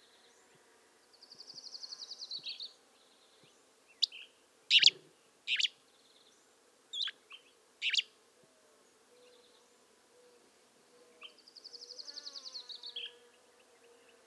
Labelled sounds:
American Grey Flycatcher (Empidonax wrightii)
- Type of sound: call